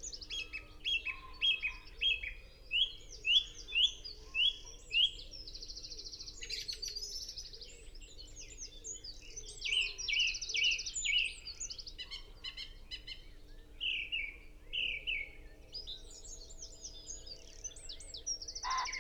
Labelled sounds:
Song Thrush (Turdus philomelos)
- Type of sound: song